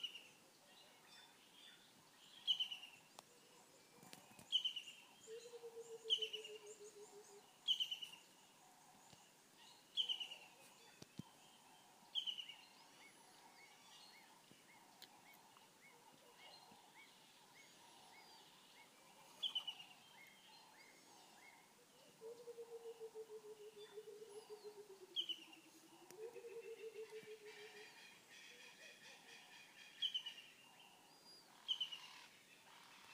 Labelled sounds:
Brown-hooded Kingfisher (Halcyon albiventris)
- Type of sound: call